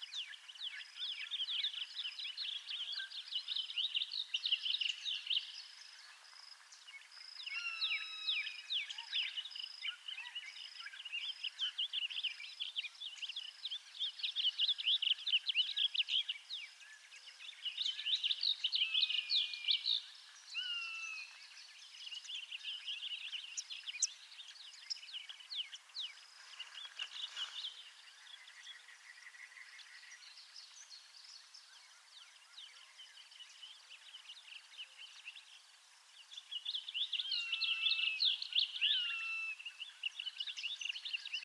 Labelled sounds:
Swainson's Hawk (Buteo swainsoni)
- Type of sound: call